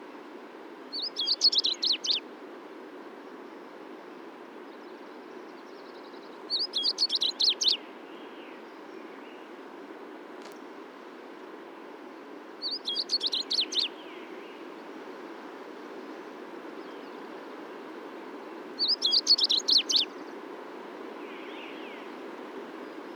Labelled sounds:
Long-tailed Rosefinch (Carpodacus sibiricus)
- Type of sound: song
- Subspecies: henrici
- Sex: male
- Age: adult
- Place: Mengbi Shan, near Xiaojin, Sichuan, China
- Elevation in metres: 2740
- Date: 2012-06-04 09:46
- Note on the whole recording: Normalized to -3dB, low cut filter, perched prominently in dense hillside shrubland. Male on plumage. Weather good. Part of longer .wav recording